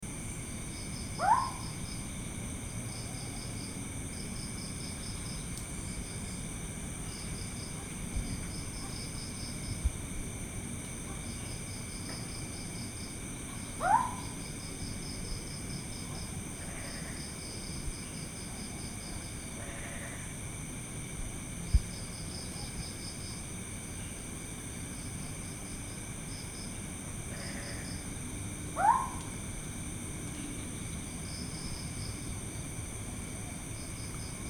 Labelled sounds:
Sunda Scops Owl (Otus lempiji)
- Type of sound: song
- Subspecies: lempiji
- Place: Peliatan, Ubud, Kabupaten Gianyar, Bali, Indonesia
- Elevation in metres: 180
- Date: 2017-01-28 00:00
- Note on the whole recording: Singing from a garden tree. Started at 00.00 am and continued during 15 minutes in same location. Intervals from 12 to 15 seconds (not shortened in record). Another person heard the same bird on the day before in same location at 2.00 am